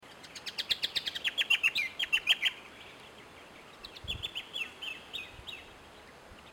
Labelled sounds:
Yellow-faced Honeyeater (Caligavis chrysops)
- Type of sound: song
- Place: You Yangs Regional Park, Geelong, Victoria, Australia
- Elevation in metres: 80
- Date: 2020-11-25 11:00
- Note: Two birds calling from trees beside a track